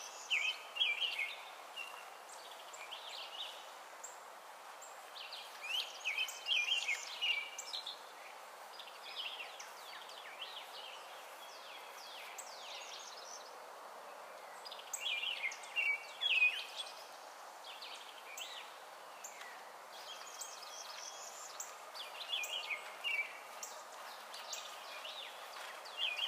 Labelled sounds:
American Robin (Turdus migratorius)